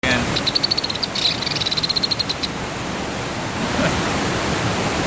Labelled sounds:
American Black Swift (Cypseloides niger)
- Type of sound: call
- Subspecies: borealis
- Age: adult
- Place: Mosca, Alamosa County, Colorado, United States
- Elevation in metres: 2800
- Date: 2019-08-13 08:00